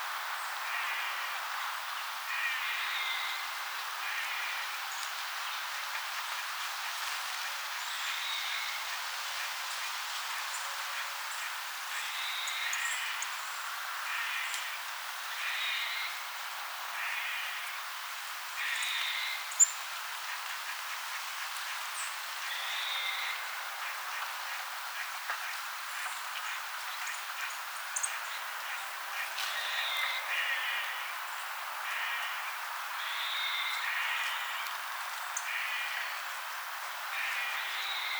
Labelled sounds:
Dark-eyed Junco (Junco hyemalis)
- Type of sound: call
- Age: adult
- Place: 426 Heritage Drive, Luray, Page County, Virginia, United States
- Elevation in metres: 300
- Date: 2024-01-25 15:09